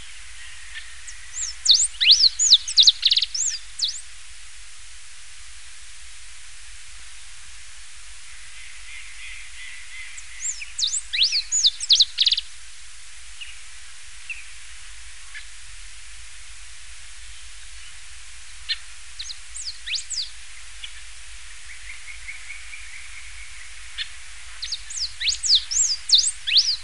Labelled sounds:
Ringed Warbling Finch (Microspingus torquatus)
- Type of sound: song